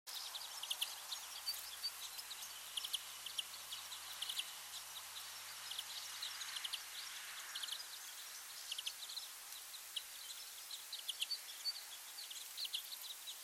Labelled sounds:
European Greenfinch (Chloris chloris)
- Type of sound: call
- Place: refugio de la serpiente, estepa, Sevilla, Andalucía, Spain
- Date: 2015-12-21